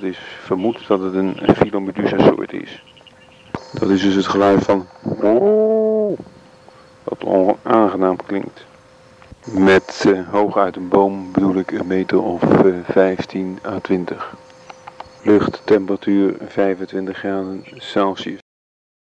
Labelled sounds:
Dendropsophus bifurcus